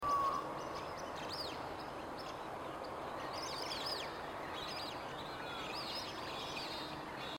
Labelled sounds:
Plumed Whistling Duck (Dendrocygna eytoni)
- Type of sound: flight call
- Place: Tallebudgera, Queensland, Australia
- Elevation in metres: 0
- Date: 2014-07-05 08:00
- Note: A flock of birds calling in flight over a park